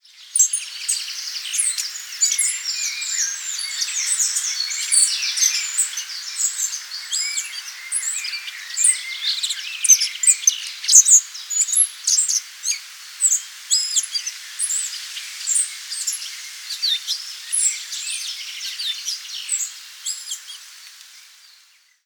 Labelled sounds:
Spotted Flycatcher (Muscicapa striata)
- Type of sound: call, song
- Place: Schiermonnikoog, Schiermonnikoog, Friesland, Netherlands
- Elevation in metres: 10
- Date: 2016-05-21 14:00